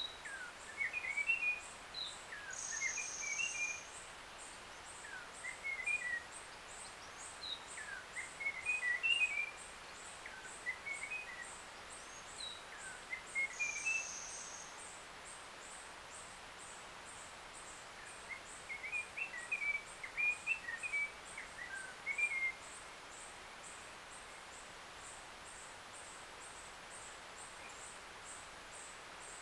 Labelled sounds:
Munchique Wood Wren (Henicorhina negreti)
- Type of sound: song